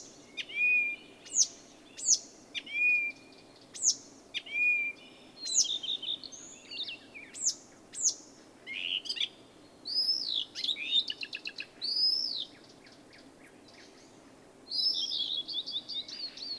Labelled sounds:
Blyth's Reed Warbler (Acrocephalus dumetorum)